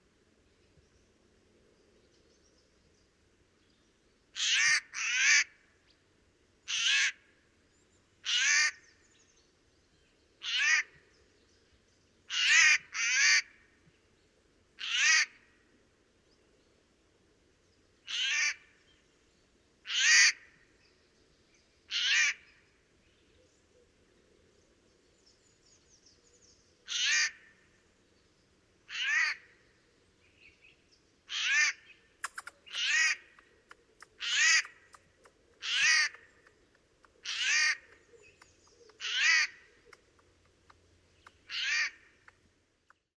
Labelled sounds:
Eurasian Jay (Garrulus glandarius)
- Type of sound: call